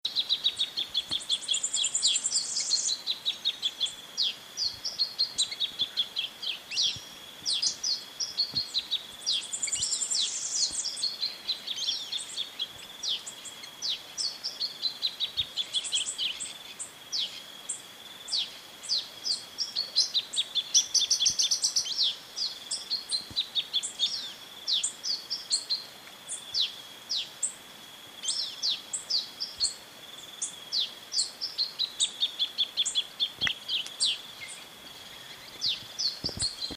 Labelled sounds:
Southern Yellowthroat (Geothlypis velata)
- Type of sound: song
- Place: Araponga, Minas Gerais, Brazil
- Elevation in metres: 950
- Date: 2013-06-01 06:30